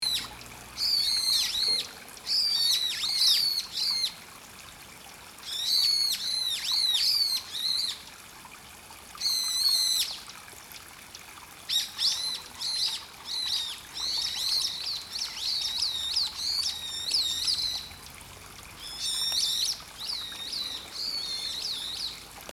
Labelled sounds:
Brown-eared Bulbul (Hypsipetes amaurotis)
- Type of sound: alarm call
- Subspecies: amaurotis
- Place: Dalian, China
- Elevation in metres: 20
- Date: 2015-10-13 16:00